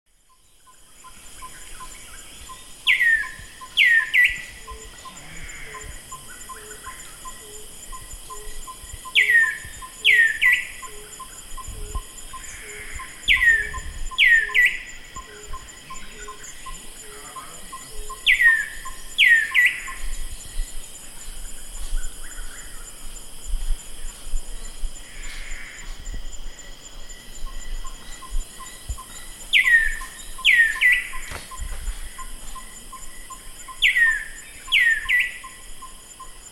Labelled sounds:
African Emerald Cuckoo (Chrysococcyx cupreus)
- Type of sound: song
- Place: Bakossi NP--Kodmin Forest, Cameroon
- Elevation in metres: 1500
- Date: 2017-12-04 13:00
- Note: Bird singing from the subcanopy of an emergent tree in disturbed submontane forest